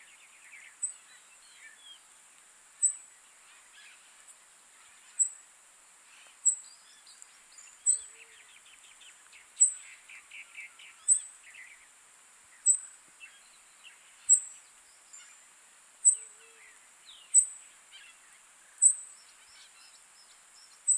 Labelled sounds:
Buff-bridled Inca Finch (Incaspiza laeta)
- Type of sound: call